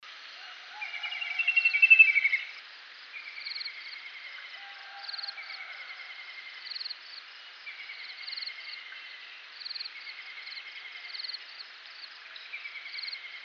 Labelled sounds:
White-throated Kingfisher (Halcyon smyrnensis)
- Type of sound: song
- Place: North Siberut, Kepulauan Mentawai, West Sumatra, Indonesia
- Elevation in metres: 50
- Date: 2019-08-23 06:09